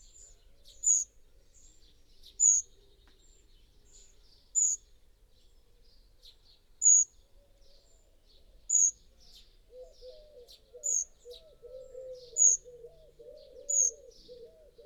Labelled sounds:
Eurasian Wren (Troglodytes troglodytes)
- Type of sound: call